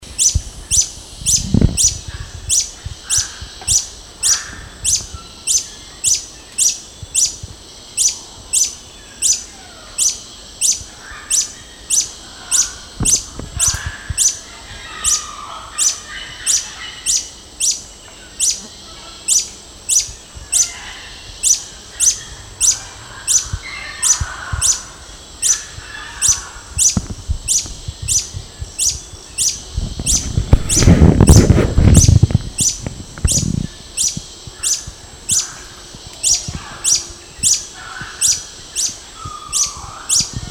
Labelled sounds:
Long-billed Hermit (Phaethornis longirostris)
- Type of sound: song
- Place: La Selva Biological Station, Sarapiqui, Heredia, Costa Rica
- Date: 2010-05-28 7:05